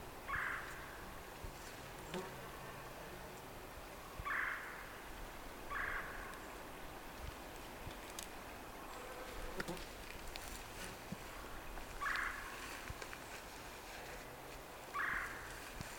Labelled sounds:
Red-bellied Woodpecker (Melanerpes carolinus)
- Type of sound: call
- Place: Brinton Brook Sanctuary, Croton, New York, United States
- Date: 2016-04-16 17:30